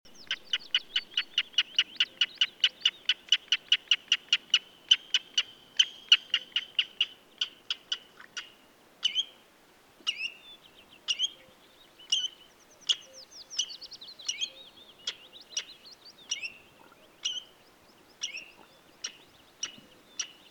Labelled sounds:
Spotted Redshank (Tringa erythropus)
- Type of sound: alarm call
- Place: Soppero, Lappland, Sweden
- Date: 2010-06-19 02:30